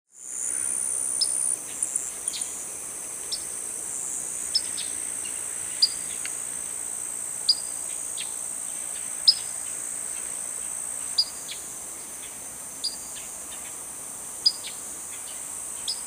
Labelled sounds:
Solitary Sandpiper (Tringa solitaria)
- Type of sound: call
- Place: F Burton Smith Regional Park, Cocoa, Brevard County, Florida, United States
- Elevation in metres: 10
- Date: 2016-09-18 07:59